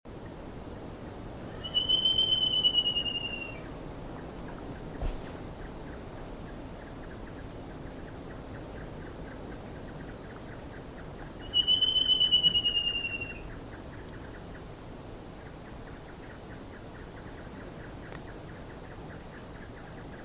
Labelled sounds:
Slaty-crowned Antpitta (Grallaricula nana)